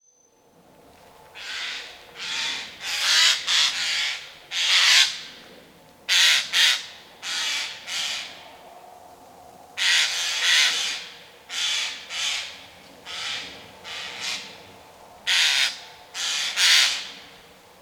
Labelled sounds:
Eurasian Jay (Garrulus glandarius)
- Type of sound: call
- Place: Viborg, Viborg Municipality, Central Denmark Region, Denmark
- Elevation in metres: 30
- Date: 2022-08-07 08:50